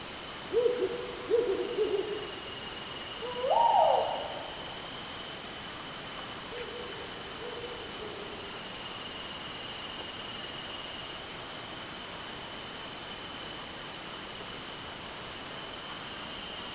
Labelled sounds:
African Wood Owl (Strix woodfordii)
- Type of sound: call
- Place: Dibililo camp, Mafwemiro forest, Mpwapwa, Dodoma Region, Tanzania
- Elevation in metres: 1972
- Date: 2019-06-02 22:11